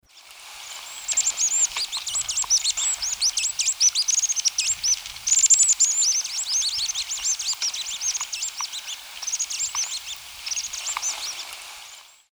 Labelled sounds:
Rainbow-bearded Thornbill (Chalcostigma herrani)
- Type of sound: call
- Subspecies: herrani
- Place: Azuay: upper Gualaceo-Limón road, Ecuador
- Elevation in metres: 3300